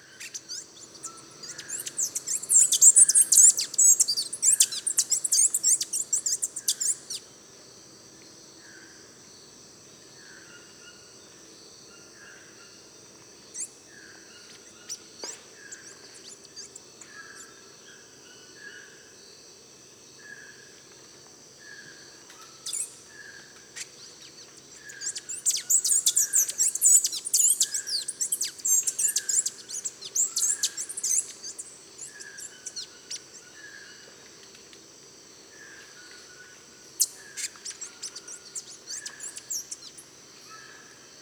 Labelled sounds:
Swallow Tanager (Tersina viridis)
- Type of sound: song
- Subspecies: occidentalis
- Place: Linha C-1, Porto Velho-Humaità road, Rondônia, Brazil
- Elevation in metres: 90
- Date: 2023-09-30 08:00